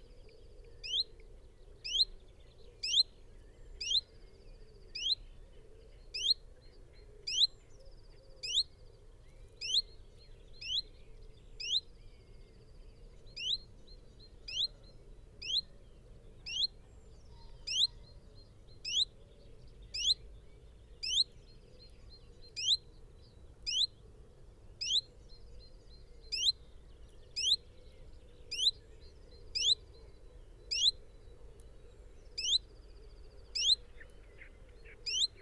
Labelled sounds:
Common Chiffchaff (Phylloscopus collybita)
- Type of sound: call